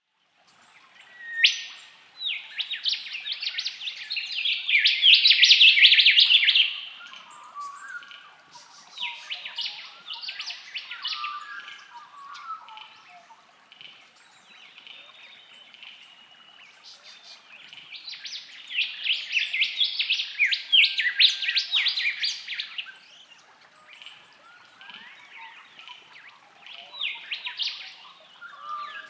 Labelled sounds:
Rufous Whistler (Pachycephala rufiventris)
- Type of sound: song
- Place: Dunn's Swamp, Wollemi National Park, New South Wales, Australia
- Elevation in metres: 650
- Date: 2016-10-24 08:00
- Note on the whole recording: Typical song phrases